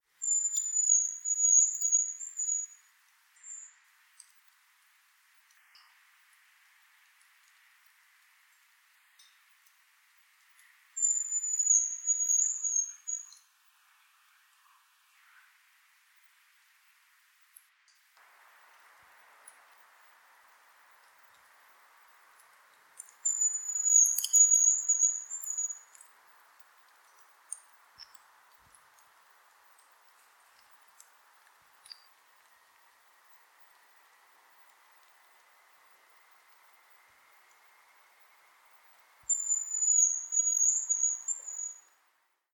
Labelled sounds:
Hazel Grouse (Tetrastes bonasia)
- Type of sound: song
- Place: Jerikonmäki, Kirkkonummi, Uusimaa, Finland
- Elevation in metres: 10
- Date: 2015-10-18 08:52